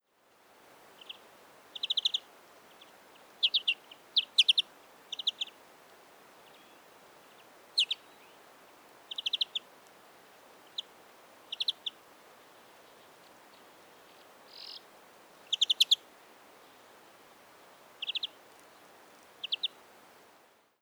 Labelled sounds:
European Greenfinch (Chloris chloris)
- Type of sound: call
- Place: Tartu, Tartu City, Tartu maakond, Estonia
- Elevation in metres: 70
- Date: 2021-01-10 08:30